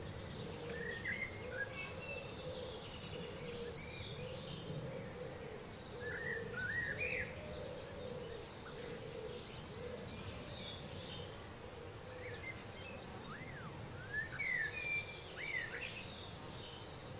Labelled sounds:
Yellowhammer (Emberiza citrinella)
- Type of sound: song
- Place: Swale District (near Eastling), Kent, England, United Kingdom
- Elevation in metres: 90
- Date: 2015-07-05 07:30
- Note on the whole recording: Singing in top of small oak. Pasture with woods and hedgerows